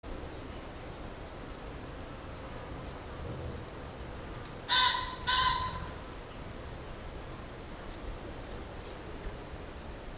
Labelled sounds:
Common Pheasant (Phasianus colchicus)
- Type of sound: song
- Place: Khasanskiy rayon, Primorskiy kray, Russian Federation
- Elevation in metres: 130
- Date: 2016-05-18 11:00